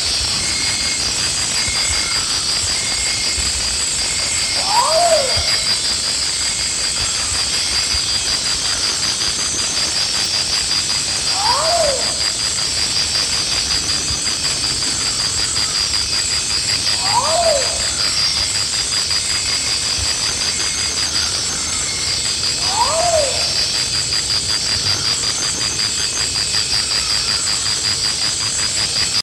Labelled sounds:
Long-tailed Potoo (Nyctibius aethereus)
- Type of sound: song